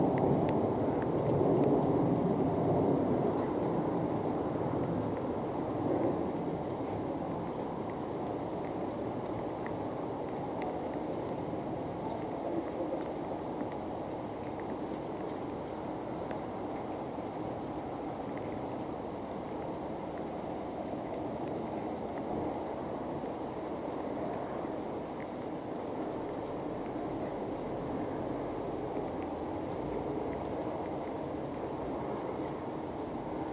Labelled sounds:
Song Thrush (Turdus philomelos)
- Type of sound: call, flight call, nocturnal flight call
- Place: Great Britain (near Meppershall), Central Bedfordshire, England, United Kingdom
- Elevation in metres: 70
- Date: 2019-10-14 21:22
- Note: Recorder runs all night. No modification to recording